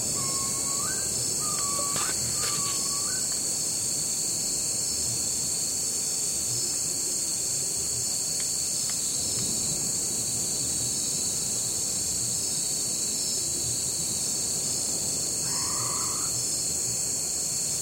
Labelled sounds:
Javan Frogmouth (Batrachostomus javensis)
- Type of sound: call
- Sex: male
- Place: Carita, Kabupaten Pandeglang, Banten, Indonesia
- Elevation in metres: 10
- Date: 2015-05-15 22:30